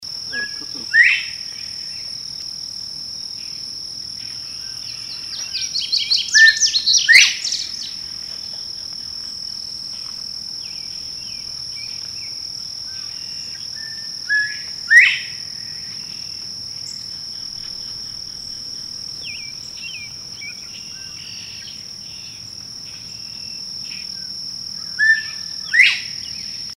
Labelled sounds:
Northern Bobwhite (Colinus virginianus)
- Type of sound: song
- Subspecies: virginianus
- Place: Sapp Rd. Greene County, Tennessee, United States
- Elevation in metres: 300
- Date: 2012-06-17
- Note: Several birds here along the road